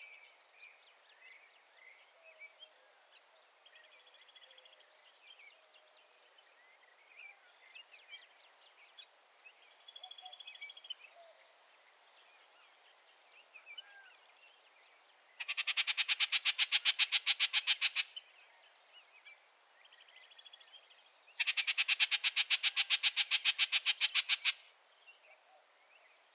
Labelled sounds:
Bullock's Oriole (Icterus bullockii)